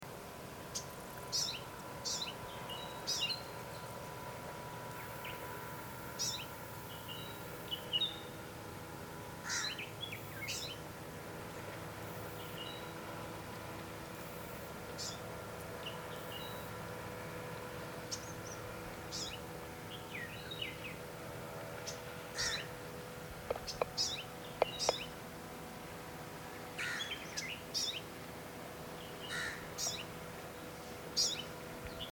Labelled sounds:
Loten's Sunbird (Cinnyris lotenius)
- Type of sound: call
- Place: Fort Aguada, India
- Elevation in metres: 33
- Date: 2010-01-07